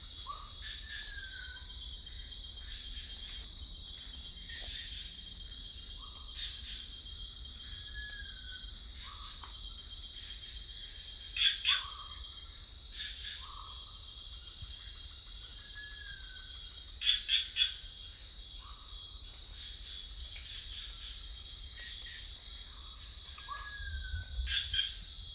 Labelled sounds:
Blyth's Frogmouth (Batrachostomus affinis)
- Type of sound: call
- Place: Panti Bird Sanctuary, Johor, Malaysia
- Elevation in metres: 10
- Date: 2022-06-03 06:01